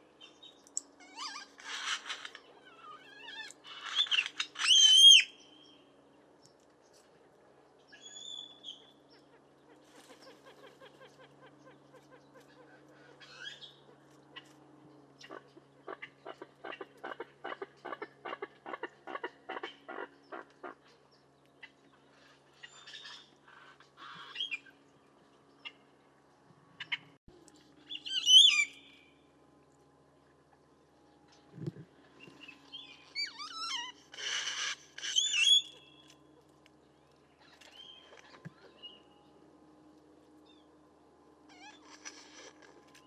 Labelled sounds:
Great-tailed Grackle (Quiscalus mexicanus)